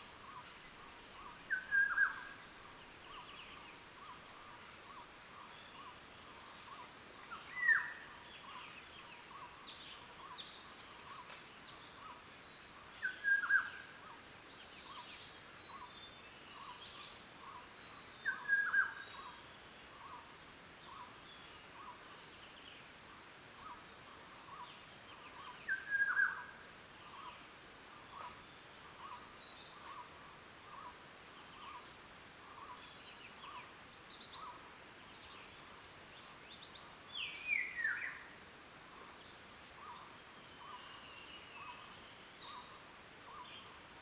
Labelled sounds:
Maroon Oriole (Oriolus traillii)